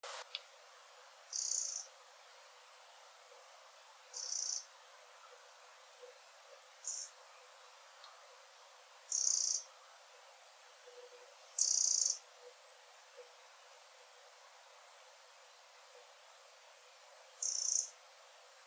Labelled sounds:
Eurasian Wren (Troglodytes troglodytes)
- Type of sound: alarm call
- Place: Augsburg, Siebenbrunn-Süd north, Germany
- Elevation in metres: 500
- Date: 2017-10-15 09:00